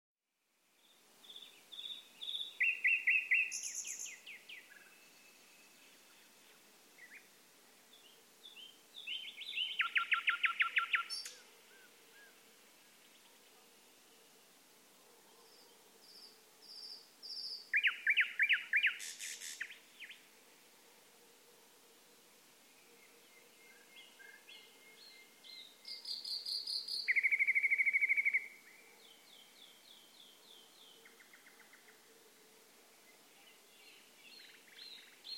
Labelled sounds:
Common Nightingale (Luscinia megarhynchos)
- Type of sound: song
- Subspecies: africana
- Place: Darkesh, Maneh Va Samalqan, North Khorasan Province, Iran
- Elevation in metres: 1200
- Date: 2022-04-30 03:25